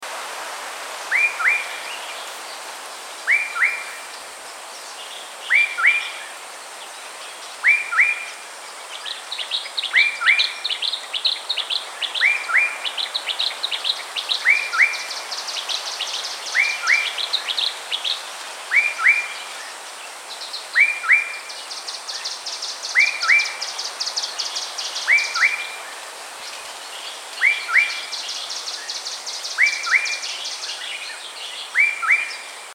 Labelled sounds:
Fülleborn's Boubou (Laniarius fuelleborni)
- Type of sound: call
- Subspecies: fuelleborni
- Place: Malawi, Nyika NP, Acacia stand, Northern Region
- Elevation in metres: 1900
- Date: 2015-11-30 09:18